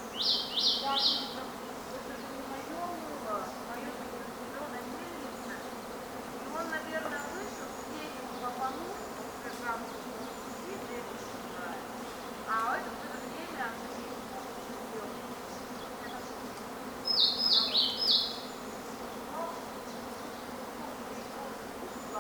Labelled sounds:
Eastern Crowned Warbler (Phylloscopus coronatus)
- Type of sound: song